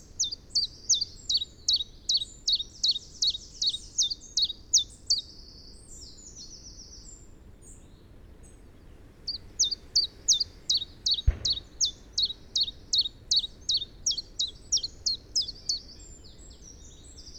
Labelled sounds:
Common Chiffchaff (Phylloscopus collybita)
- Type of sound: song